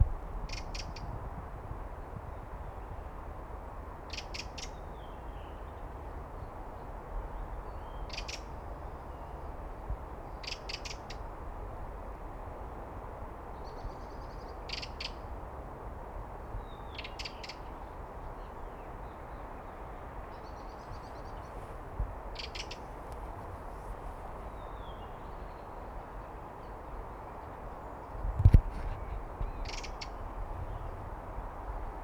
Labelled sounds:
Eurasian Wren (Troglodytes troglodytes)
- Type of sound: call
- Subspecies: islandicus
- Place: Reykjavík, Capital Region, Iceland
- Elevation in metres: 10
- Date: 2020-01-22 08:30
- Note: Big cemetery with birch trees close to Atlantic coast